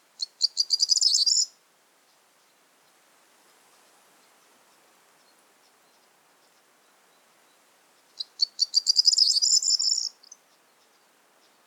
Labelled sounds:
Corn Bunting (Emberiza calandra)
- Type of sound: song
- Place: Salzlandkreis (near Staßfurt), Sachsen-Anhalt, Germany
- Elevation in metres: 70
- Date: 2020-06-07 16:16